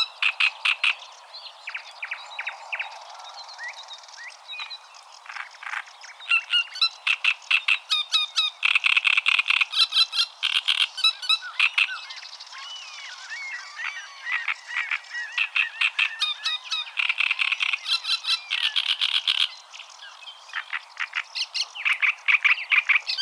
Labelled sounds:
Great Reed Warbler (Acrocephalus arundinaceus)
- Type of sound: song